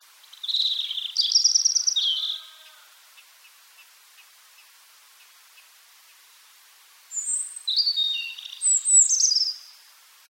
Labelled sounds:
Water Rail (Rallus aquaticus)
- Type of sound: nocturnal flight call
- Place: Bremerhaven, Bremen, Germany
- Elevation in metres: 10
- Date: 2021-05-02 04:00
- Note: incl. call of psychiatric patient